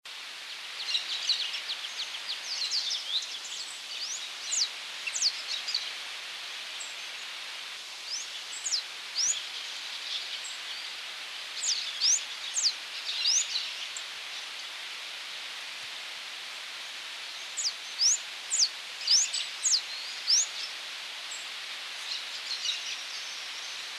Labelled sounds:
Blue-and-yellow Tanager (Rauenia bonariensis)
- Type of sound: subsong
- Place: Rio Mizque, Saipina, Santa Cruz, Bolivia
- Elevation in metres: 1400
- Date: 2021-02-26 17:52